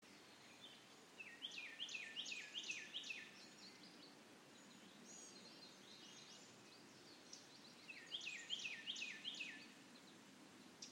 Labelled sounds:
Carolina Wren (Thryothorus ludovicianus)
- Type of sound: song
- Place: Hamilton, Hamilton Division, Ontario, Canada
- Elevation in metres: 220
- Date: 2019-07-07 18:30
- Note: Heard along riparian corridor in deciduous lowland forest near Lake Ontario